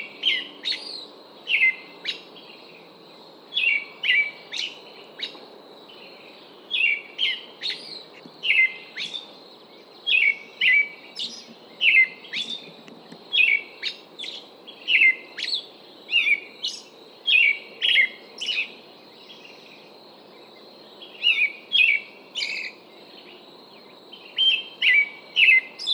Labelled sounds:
American Robin (Turdus migratorius)
- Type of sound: song